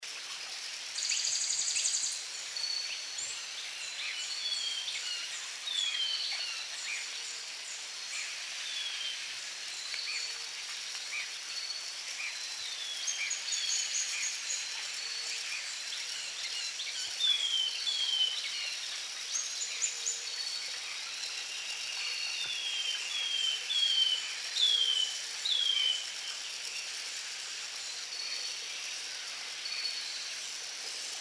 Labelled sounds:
Alagoas Antwren (Myrmotherula snowi)
- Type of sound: call, song
- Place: Estação Ecológica de Murici, Murici, Alagoas, Brazil
- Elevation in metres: 600
- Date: 2017-11-02 5:15
- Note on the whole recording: DCB 740-12